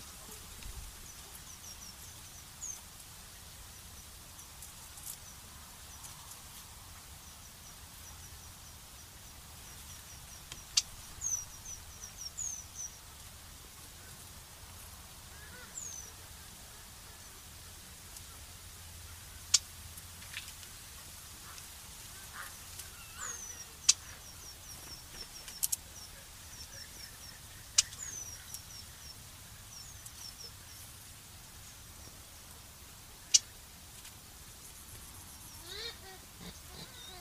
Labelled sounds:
African Reed Warbler (Acrocephalus baeticatus)